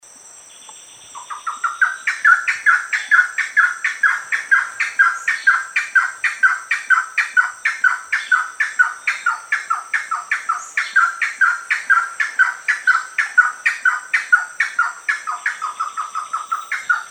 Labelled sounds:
Brown Wood Rail (Aramides wolfi)
- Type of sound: song
- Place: Utria NP, Mitú, Colombia
- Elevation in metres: 10
- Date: 2014-03-07